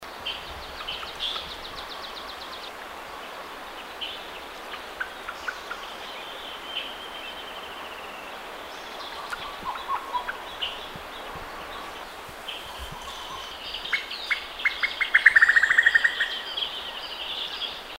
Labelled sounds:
Madagascar Cuckoo (Cuculus rochii)
- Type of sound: alarm call
- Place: Ranomafana National Park, Fianarantsoa, Madagascar
- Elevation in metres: 1100
- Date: 2013-11-07 09:30